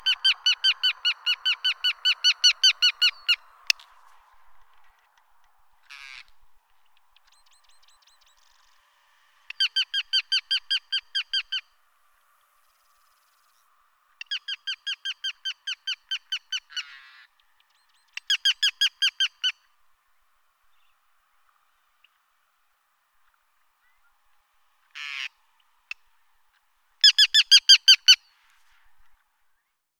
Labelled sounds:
Forster's Tern (Sterna forsteri)
- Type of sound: call
- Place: Freezeout Lake WMA, Fairfield, Montana, United States
- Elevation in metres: 1645
- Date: 2008-06-23 16:46
- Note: All calls were made in flight. The louder calls were aimed directly at the recordist, though I was standing on a busy public highway. Road noise filtered out